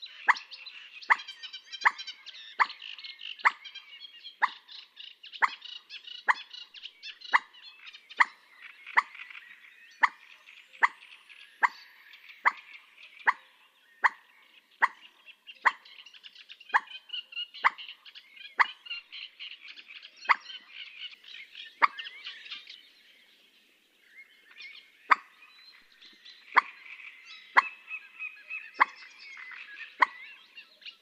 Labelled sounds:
Common Moorhen (Gallinula chloropus)
- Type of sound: song